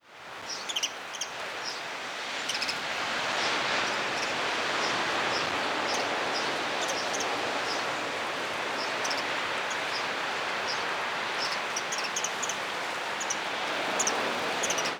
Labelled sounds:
House Sparrow (Passer domesticus)
- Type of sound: alarm call
- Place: Falaise des Hirondelles, Saint Joseph, France
- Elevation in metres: 30
- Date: 2017-10-08 10:50